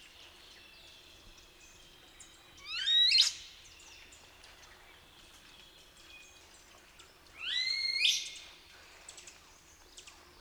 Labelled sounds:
Strong-billed Woodcreeper (Xiphocolaptes promeropirhynchus)